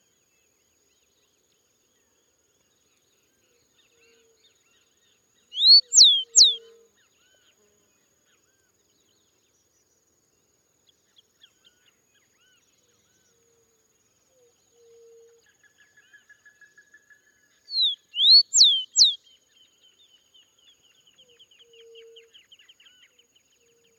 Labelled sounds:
Rufous-collared Sparrow (Zonotrichia capensis)
- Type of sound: song